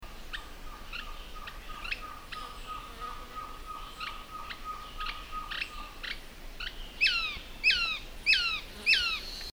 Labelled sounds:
Ochre-bellied Flycatcher (Mionectes oleagineus)
- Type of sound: call, song
- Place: Reserva Ecológica dos Petroleiros, Tinguá, Nova Iguaçu, RJ, Brazil
- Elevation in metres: 170
- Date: 2011-11-11 10:30